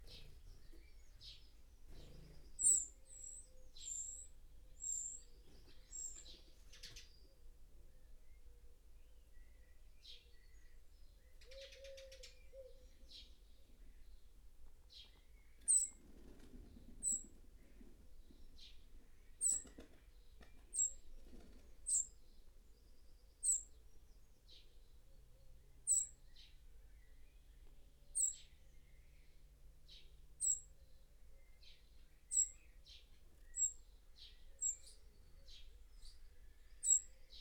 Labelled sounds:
Eurasian Wren (Troglodytes troglodytes)
- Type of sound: call
- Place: Ryedale District (near Helperthorpe), North Yorkshire, England, United Kingdom
- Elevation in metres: 80
- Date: 2015-06-11 05:20